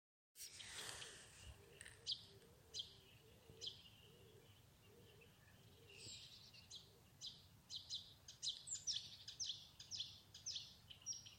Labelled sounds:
Marsh Warbler (Acrocephalus palustris)
- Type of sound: song
- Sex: male
- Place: Rosendals slott, brofästet, Sweden
- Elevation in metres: 20
- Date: 2020-06-16 05:00